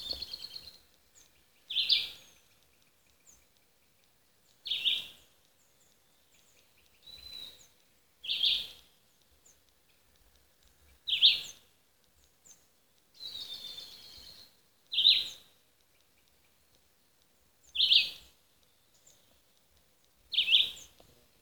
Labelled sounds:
Chivi Vireo (Vireo chivi)
- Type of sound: song